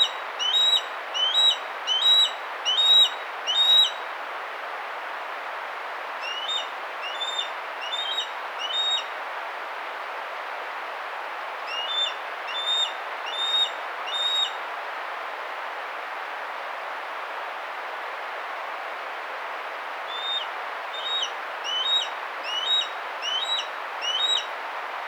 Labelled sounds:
Harris's Hawk (Parabuteo unicinctus)